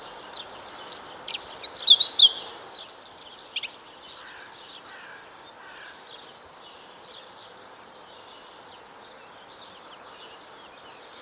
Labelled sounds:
Common Redstart (Phoenicurus phoenicurus)
- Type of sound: call, song
- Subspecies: phoenicurus
- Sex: male
- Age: adult
- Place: Riehen, Basel-Stadt, Basel-Stadt, Switzerland
- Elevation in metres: 260
- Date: 2022-04-29 07:25
- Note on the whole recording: quite nice intros, "samamisicus-alike" ;-) (but bird is clearly an adult phoenicurus )